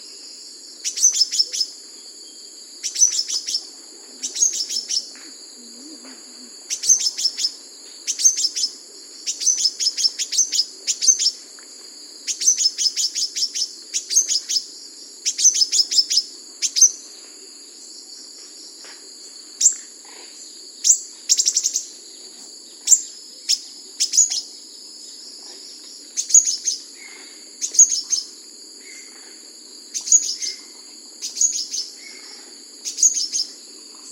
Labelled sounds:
Crimson Sunbird (Aethopyga siparaja)
- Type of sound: song
- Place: Linggi, Simeulue, Indonesia
- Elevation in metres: 50
- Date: 2019-07-12 08:00